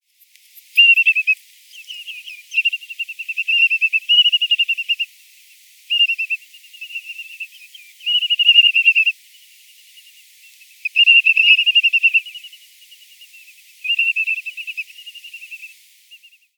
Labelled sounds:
Eurasian Whimbrel (Numenius phaeopus)
- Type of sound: call
- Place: Helmsand, Elpersbuettel, Dithmarschen, Germany
- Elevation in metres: 0
- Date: 2011-08-04